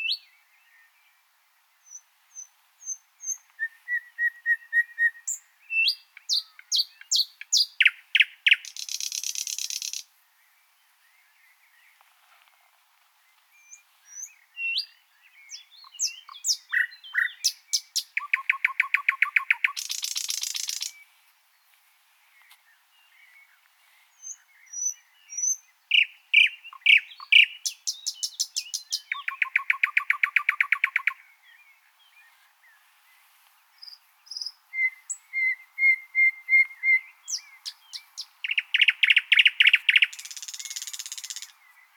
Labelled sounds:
Thrush Nightingale (Luscinia luscinia)
- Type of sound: song